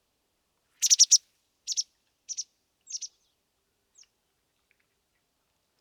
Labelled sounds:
White Wagtail (Motacilla alba)
- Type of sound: call, flight call
- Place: 碧海金沙, Fengxian, Shanghai, Shanghai, China
- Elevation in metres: 0
- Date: 2023-11-18 7:43